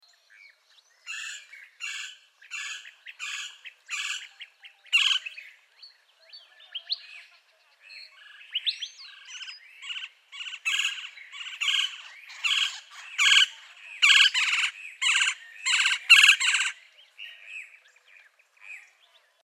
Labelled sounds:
Gila Woodpecker (Melanerpes uropygialis)
- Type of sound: call
- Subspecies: uropygialis
- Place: Arroyo Uvalama, Álamos, Sonora, Mexico
- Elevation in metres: 400
- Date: 2019-07-27 07:26
- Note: multiple birds, vocal interactions; a.k.a. M. u. fuscescens